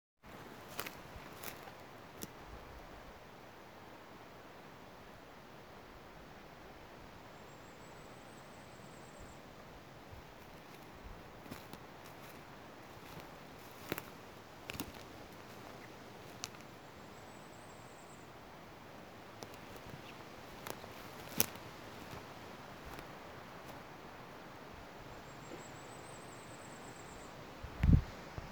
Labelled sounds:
Common Firecrest (Regulus ignicapilla)
- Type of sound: song
- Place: Huvsjön, Ekeby, Sweden
- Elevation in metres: 20
- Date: 2019-05-30 09:30